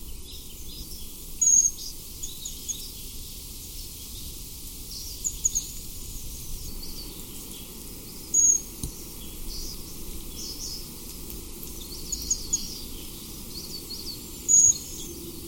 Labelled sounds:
Hodgson's Treecreeper (Certhia hodgsoni)
- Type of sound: song
- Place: Jiuzhaigou, China
- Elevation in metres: 2300
- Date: 2015-05-30 14:30